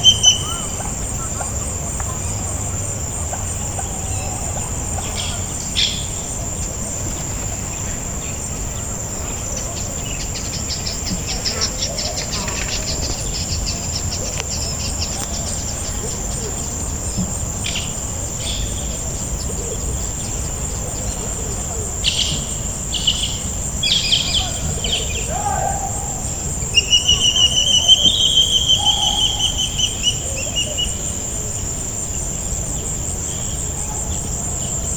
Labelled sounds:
Gabar Goshawk (Micronisus gabar)